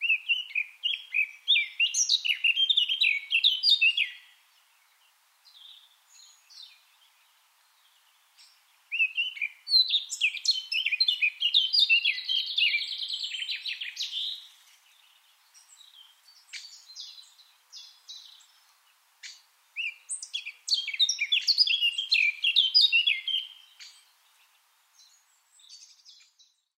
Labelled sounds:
Eurasian Blackcap (Sylvia atricapilla)
- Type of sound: song